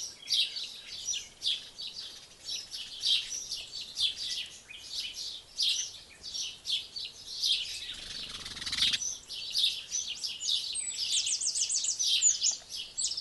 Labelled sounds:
House Sparrow (Passer domesticus)